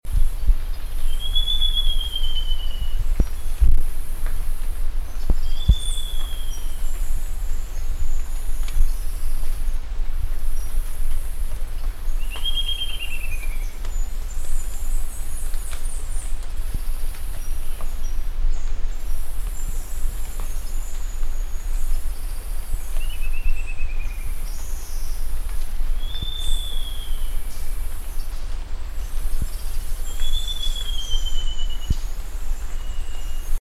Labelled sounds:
Slaty-crowned Antpitta (Grallaricula nana)
- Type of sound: song
- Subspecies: nana
- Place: Guacamayos Ridge, Napo, Ecuador
- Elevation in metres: 2100
- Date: 2008-01-02 8:00
- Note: Probably two birds